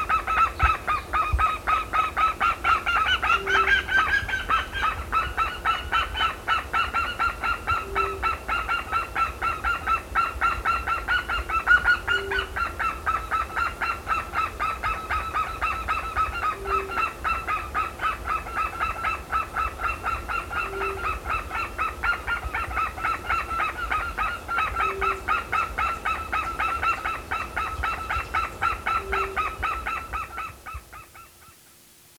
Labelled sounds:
Bearded Guan (Penelope barbata)
- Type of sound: call